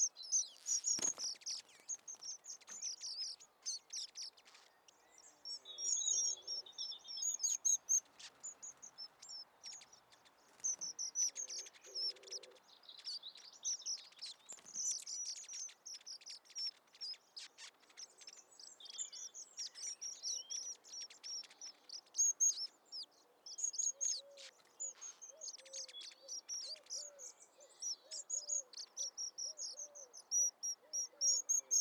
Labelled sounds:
Long-tailed Tit (Aegithalos caudatus)